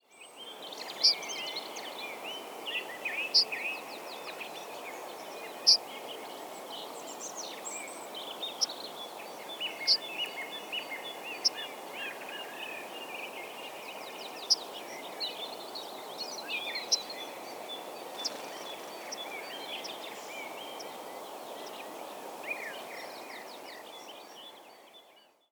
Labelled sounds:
Yellowhammer (Emberiza citrinella)
- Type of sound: call
- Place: Sipoonkorpi, Sipoo, Uusimaa, Finland
- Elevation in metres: 40
- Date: 2021-04-30 06:52
- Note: Soft "dssr" and harder "dsk" calls